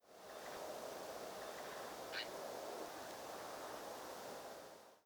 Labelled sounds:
Purple Heron (Ardea purpurea)
- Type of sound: nocturnal flight call
- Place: Tarnos, Landes, Nouvelle-Aquitaine, France
- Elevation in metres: 40
- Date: 2024-04-07 05:50